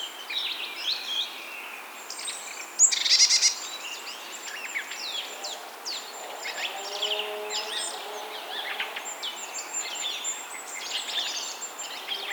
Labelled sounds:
Eurasian Blue Tit (Cyanistes caeruleus)
- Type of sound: call